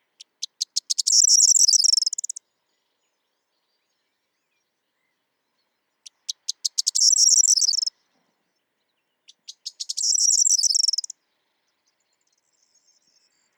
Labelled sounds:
Corn Bunting (Emberiza calandra)
- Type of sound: song